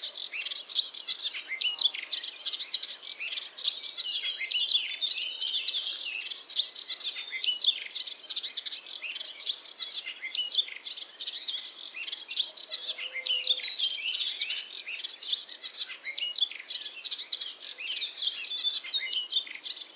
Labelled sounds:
Melodious Warbler (Hippolais polyglotta)
- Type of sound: song